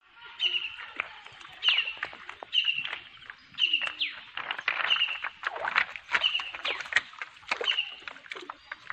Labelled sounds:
Brown-hooded Kingfisher (Halcyon albiventris)
- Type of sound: call
- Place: Mandegee farm, oloitoktok, Kenya
- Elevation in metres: 1500
- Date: 2021-10-27 8:53